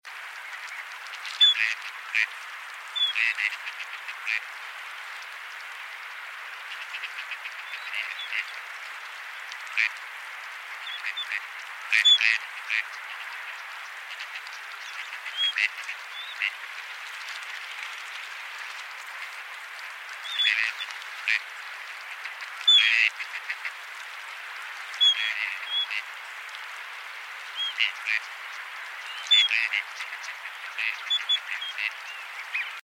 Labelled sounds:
Gadwall (Mareca strepera)
- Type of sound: male calls and whistles
- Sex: male
- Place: Cape May NJ, United States
- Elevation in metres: 0
- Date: 2009-11-29